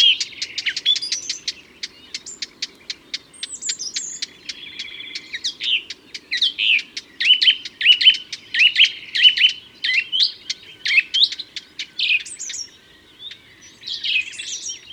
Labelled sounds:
Song Thrush (Turdus philomelos)
- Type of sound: song